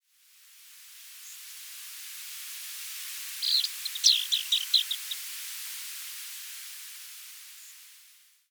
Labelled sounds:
Tufted Tit-Tyrant (Anairetes parulus)
- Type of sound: call
- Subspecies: chilensis
- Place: Reserva Rio Blanco, Chile
- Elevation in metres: 2400
- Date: 2022-01-08 08:30